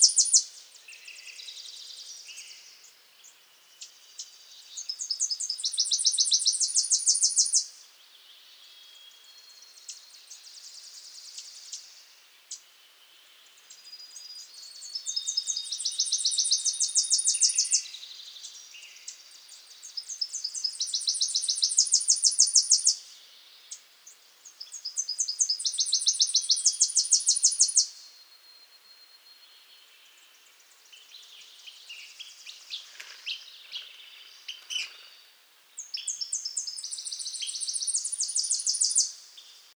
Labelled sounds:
Tennessee Warbler (Leiothlypis peregrina)
- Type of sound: song